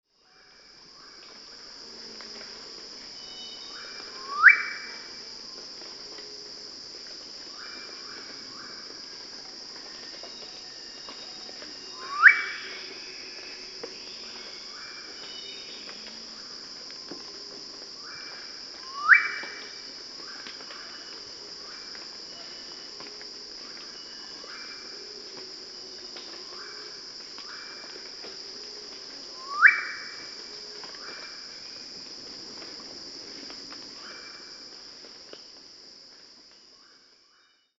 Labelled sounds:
Spangled Drongo (Dicrurus bracteatus)
- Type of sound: call
- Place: Lolobata National Park, Binagara Halmahera, Indonesia
- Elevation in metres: 190
- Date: 2015-01-03 07:46